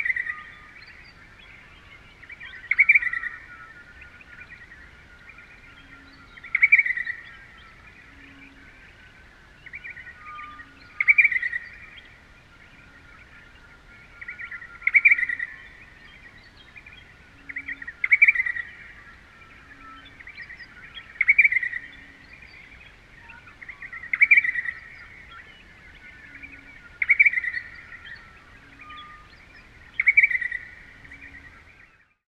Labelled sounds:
Singing Honeyeater (Gavicalis virescens)
- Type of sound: song